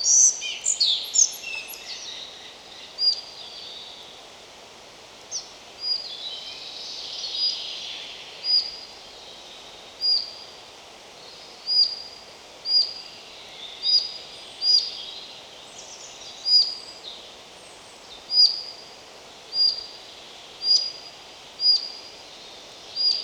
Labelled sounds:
Collared Flycatcher (Ficedula albicollis)
- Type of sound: call